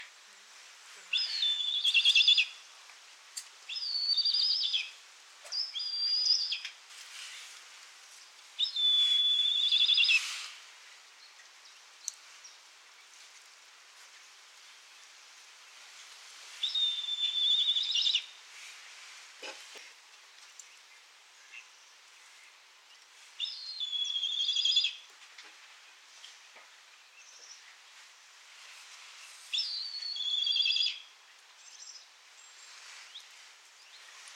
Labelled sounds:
Black Kite (Milvus migrans)
- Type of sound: flight call
- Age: adult
- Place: Réserve Ornithologique Du Teich (near Le Teich), Gironde, Nouvelle-Aquitaine, France
- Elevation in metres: 0
- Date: 2024-03-23 15:00